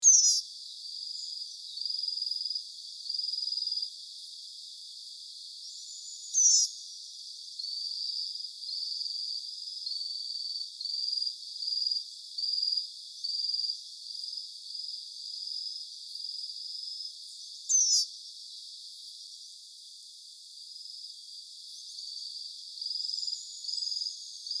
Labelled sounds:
Bay-headed Tanager (Tangara gyrola)
- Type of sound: call
- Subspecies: nupera
- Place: Cristal, Esmeraldas, Ecuador
- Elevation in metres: 1500
- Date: 2008-01-19 15:00
- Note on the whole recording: the first call type was given from a high exposed perch; may have been a song or partial song? Second call types at the end of the cut given in flight